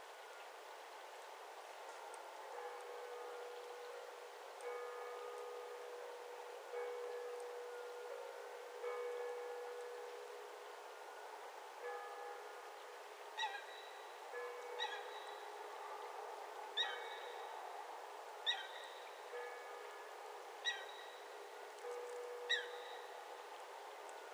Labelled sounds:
Eurasian Coot (Fulica atra)